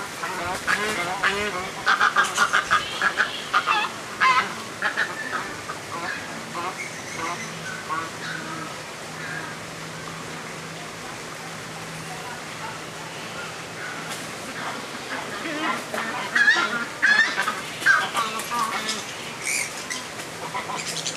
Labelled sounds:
Australian White Ibis (Threskiornis molucca)
- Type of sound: call